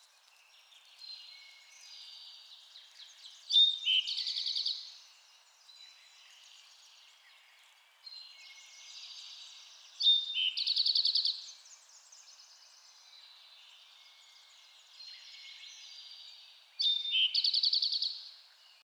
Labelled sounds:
Eastern Towhee (Pipilo erythrophthalmus)
- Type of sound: song